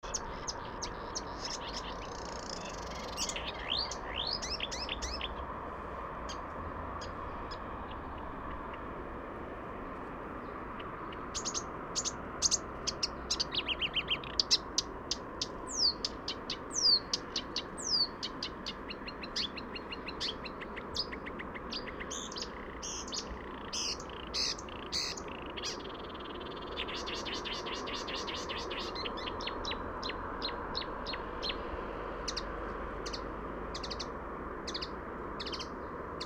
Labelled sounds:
Marsh Warbler (Acrocephalus palustris)
- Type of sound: song
- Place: Uppsala, Uppsala län, Sweden
- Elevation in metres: 20
- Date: 2016-06-04 23:00